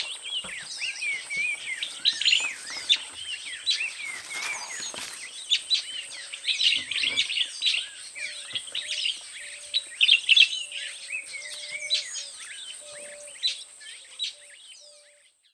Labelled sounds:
Black-crowned Tchagra (Tchagra senegalus)
- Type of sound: song
- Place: Kwinella, Kiang Central, Mansa Konko, Gambia
- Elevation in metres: 10
- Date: 2023-11-24 16:30